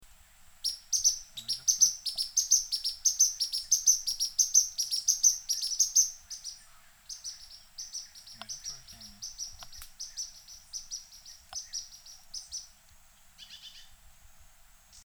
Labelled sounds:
Spotted Tody-Flycatcher (Todirostrum maculatum)
- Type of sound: song
- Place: São Miguel do Guamá, Pará, Brazil
- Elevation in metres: 10
- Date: 2012-11-15 06:30
- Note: FNJV 29993 - Casa da Floresta